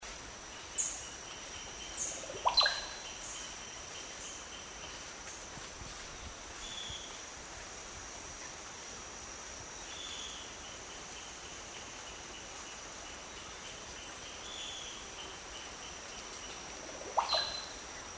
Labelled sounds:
Russet-backed Oropendola (Psarocolius angustifrons)
- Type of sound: song
- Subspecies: alfredi
- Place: Sector Colibrí, Cordillera del Cóndor (Zamora Chinchipe), Ecuador
- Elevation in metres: 1400
- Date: 2012-11-15 11:30